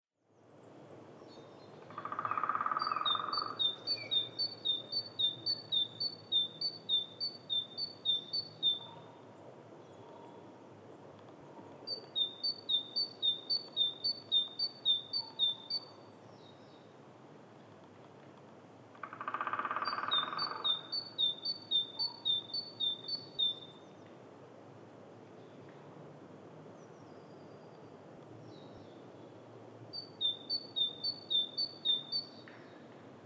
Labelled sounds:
White-backed Woodpecker (Dendrocopos leucotos)
- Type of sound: call, drumming
- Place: undisclosed, Sweden
- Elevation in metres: 50
- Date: 2013-03-05 07:35
- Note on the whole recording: 4cy male, 1st generation reintroduced bird. Mostly drumming with a few calls halfway through. Same bird as on other recordings from this date. Location undisclosed due to the species' vulnerability in Sweden